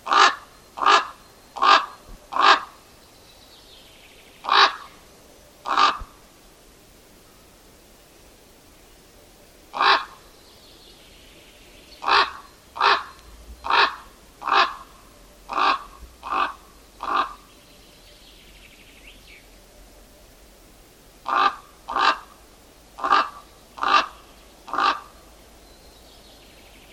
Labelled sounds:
Northern Raven (Corvus corax)
- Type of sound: call